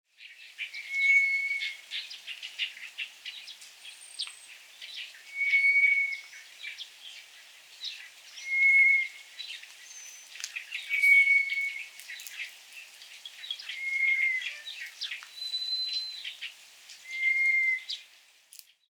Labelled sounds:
White's Thrush (Zoothera aurea)
- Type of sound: song
- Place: HanGu, Tianjin, China
- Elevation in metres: 10
- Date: 2020-04-29 08:55